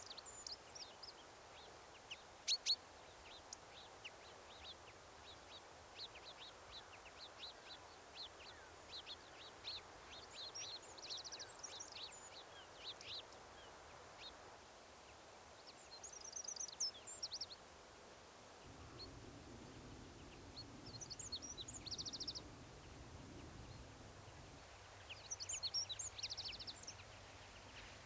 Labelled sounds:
Eurasian Wren (Troglodytes troglodytes)
- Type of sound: song